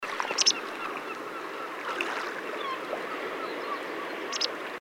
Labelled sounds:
White Wagtail (Motacilla alba)
- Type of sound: call
- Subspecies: baicalensis
- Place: Telmen Nuur, Mongolia
- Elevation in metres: 2170
- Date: 2013-05-26 14:03